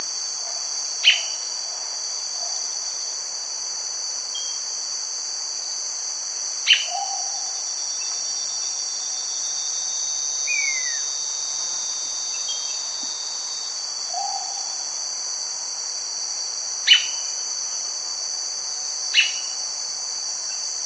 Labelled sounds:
Black-headed Antbird (Percnostola rufifrons)
- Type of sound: call
- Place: Roura, Montagne des Chevaux, French Guiana
- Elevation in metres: 110
- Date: 2018-05-05 18:30